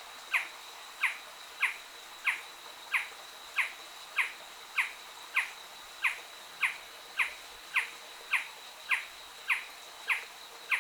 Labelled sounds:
Rufous-vented Tapaculo (Scytalopus femoralis)
- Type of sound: song